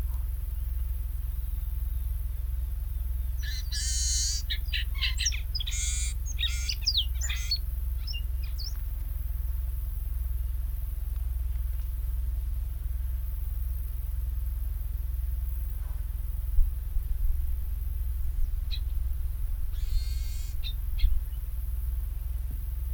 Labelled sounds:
Red-breasted Blackbird (Leistes militaris)
- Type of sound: song